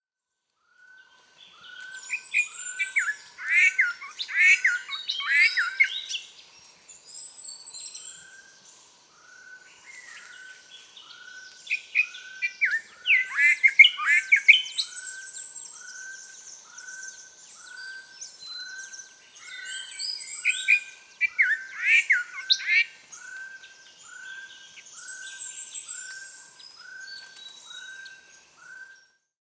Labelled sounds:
Lesser Racket-tailed Drongo (Dicrurus remifer)
- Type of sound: song
- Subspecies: peracensis
- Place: Fraser's Hill, Pahang, Malaysia
- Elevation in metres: 1200
- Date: 2019-09-12 08:00